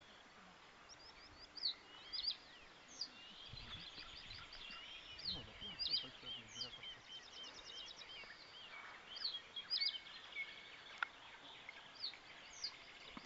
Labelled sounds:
Common Reed Bunting (Emberiza schoeniclus)
- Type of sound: song
- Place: Poretskiy rayon, Chuvashia, Russian Federation
- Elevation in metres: 80
- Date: 2013-06-09 09:00